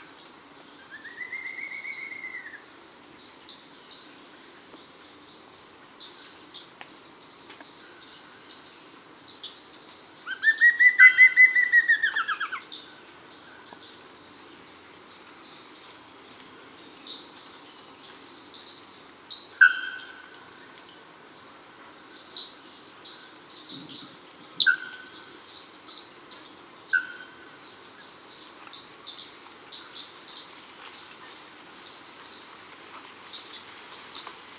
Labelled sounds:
Spot-breasted Antvireo (Dysithamnus stictothorax)
- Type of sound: song